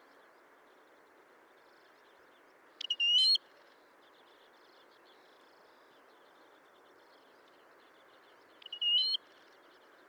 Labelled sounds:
American Golden Plover (Pluvialis dominica)
- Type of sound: alarm call